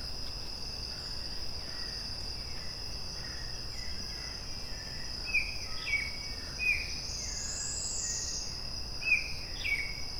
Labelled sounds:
Red-crowned Ant Tanager (Habia rubica)
- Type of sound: song